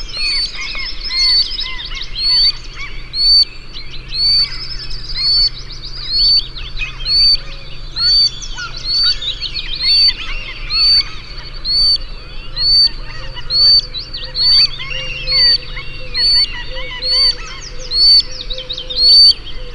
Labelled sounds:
Common Sandpiper (Actitis hypoleucos)